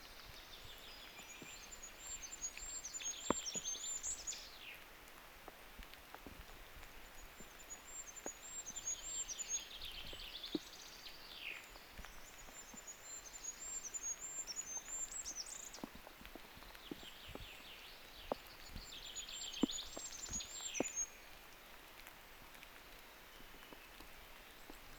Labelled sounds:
Goldcrest (Regulus regulus)
- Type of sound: song
- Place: Jelenia Góra, Jelenia Góra, Dolnośląskie, Poland
- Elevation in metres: 800
- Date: 2020-07-06 10:59